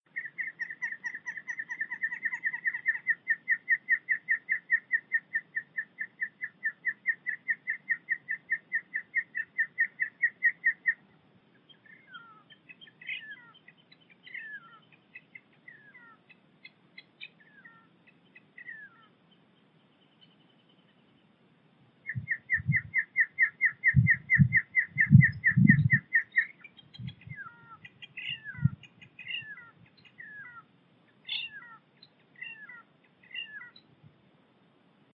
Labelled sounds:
Mountain Quail (Oreortyx pictus)
- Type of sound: call, contact call and trilled mewing
- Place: Atascadero, San Luis Obispo County, California, United States
- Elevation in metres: 800
- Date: 2016-11-14 16:00